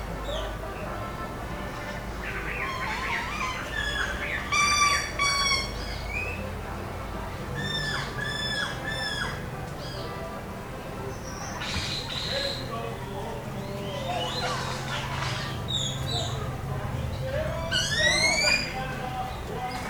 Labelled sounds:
Great-tailed Grackle (Quiscalus mexicanus)